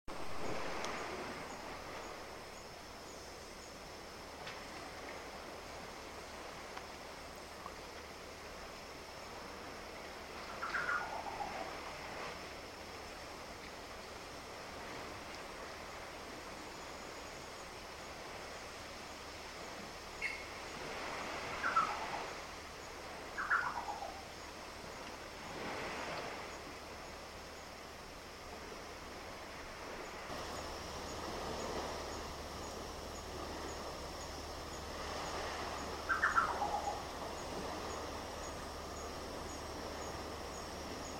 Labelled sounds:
Kadavu Honeyeater (Meliphacator provocator)
- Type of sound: call
- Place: Matana Dive Resort, Kadavu Province, Eastern Division, Fiji
- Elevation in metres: 30
- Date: 2015-09-17 19:00
- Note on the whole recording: Two sorts of vocalisations here, from bird at roost in large tree at 1850 when quite dark. First part of recording in mono